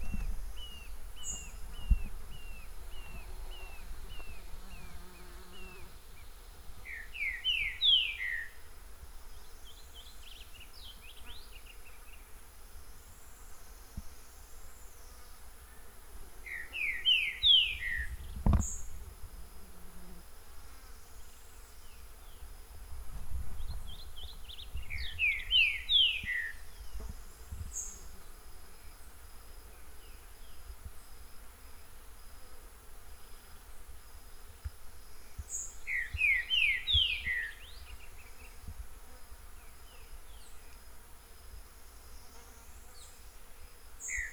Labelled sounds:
Green-winged Saltator (Saltator similis)
- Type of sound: song